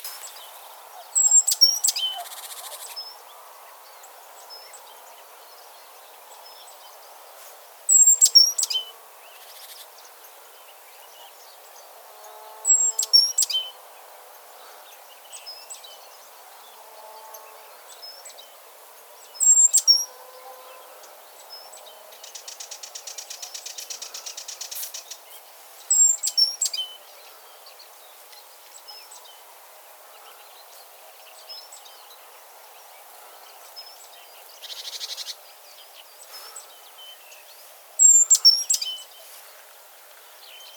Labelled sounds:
Great Tit (Parus major)
- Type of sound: call
- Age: adult
- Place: Ervedal, Avis, Portalegre, Portugal
- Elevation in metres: 200
- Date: 2023-12-11 08:40
- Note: Contact call? We can hear another bird with same call in the distance. Editing: High-pass filter